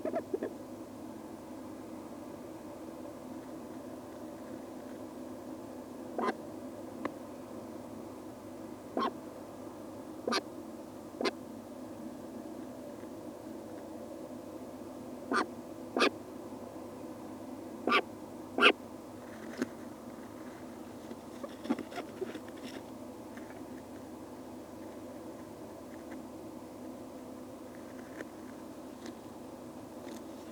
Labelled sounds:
Snow Petrel (Pagodroma nivea)
- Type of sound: call